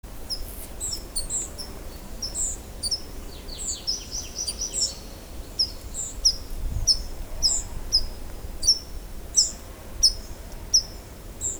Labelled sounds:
Tree Pipit (Anthus trivialis)
- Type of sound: alarm call, begging call, call, flight call, song
- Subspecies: trivialis
- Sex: female, male
- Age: juvenile
- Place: Medvedevskiy rayon, Mari El Republic, Russian Federation
- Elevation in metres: 110
- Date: 2014-06-22 08:30
- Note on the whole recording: chicks 1(Apr) and 2 (Jun) generation of this year (call of large family in sphagnum bogs)